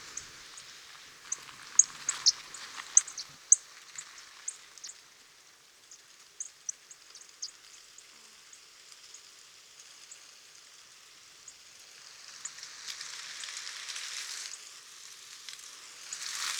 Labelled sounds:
Little Bunting (Emberiza pusilla)
- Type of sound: call
- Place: Argalant, Töv, Mongolia
- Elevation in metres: 1200
- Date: 2022-09-10 08:00